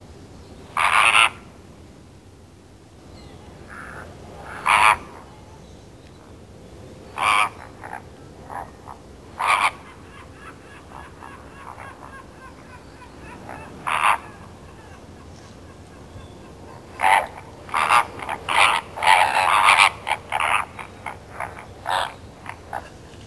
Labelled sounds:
Greater Flamingo (Phoenicopterus roseus)
- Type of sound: call
- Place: Orbetello lagoon, Orbetello, Italy
- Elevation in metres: 0
- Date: 2006-10-10
- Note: A flock of 30 birds is resting in the lagoon